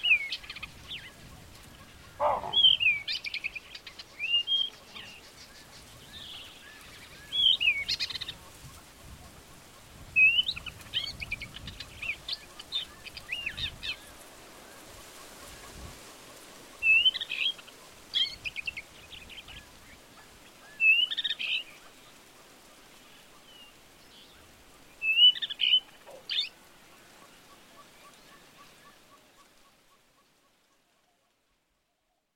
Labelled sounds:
Rufous-tailed Scrub Robin (Cercotrichas galactotes)
- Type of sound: song